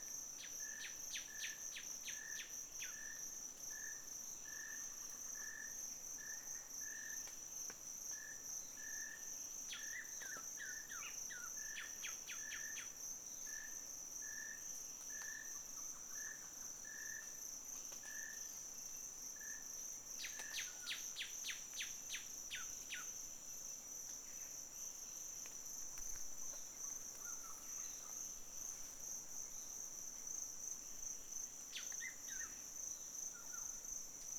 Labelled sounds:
Yellow-lored Bristlebill (Bleda notatus)
- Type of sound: song